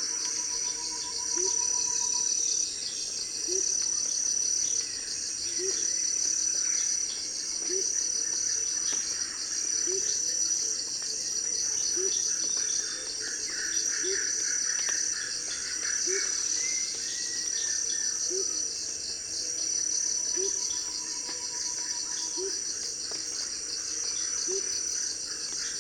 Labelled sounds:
Blue-headed Crested Flycatcher (Trochocercus nitens)
- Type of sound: song